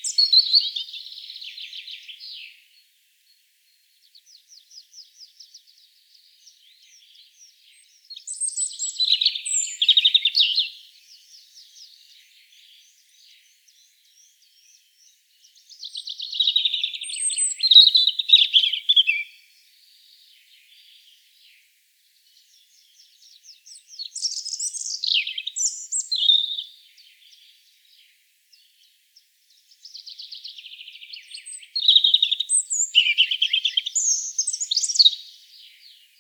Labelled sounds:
European Robin (Erithacus rubecula)
- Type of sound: song